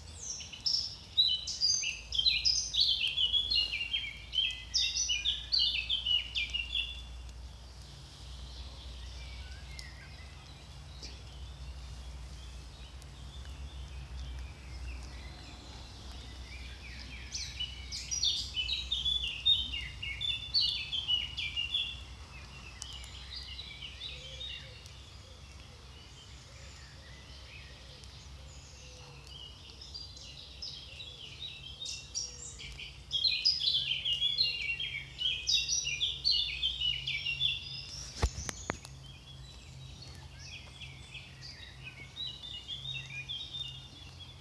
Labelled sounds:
Eurasian Blackcap (Sylvia atricapilla)